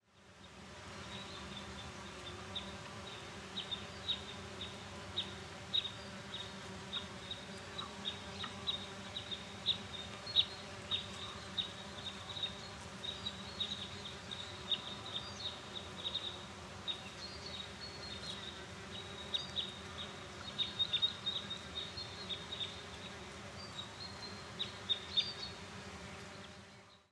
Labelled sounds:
Parrot Crossbill (Loxia pytyopsittacus)
- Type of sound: flight call
- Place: Kåddis, Umeå, Västerbottens län, Sweden
- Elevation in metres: 60
- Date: 2023-07-08 09:30
- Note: SNR 29dB (ISO/ITU). Call type N21